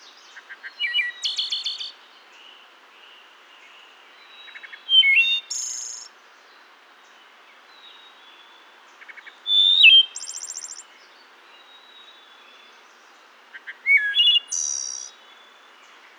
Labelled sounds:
Wood Thrush (Hylocichla mustelina)
- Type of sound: song